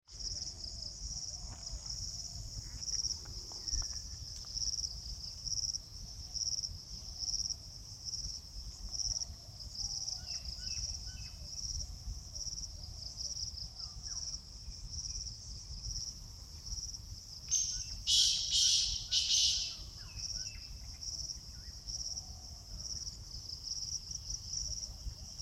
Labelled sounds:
Black Francolin (Francolinus francolinus)
- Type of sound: call
- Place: 20, 000 Lake, Barandabhar Corridor Forest, Chitwan, Nepal
- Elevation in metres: 200
- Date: 2016-07-09 09:30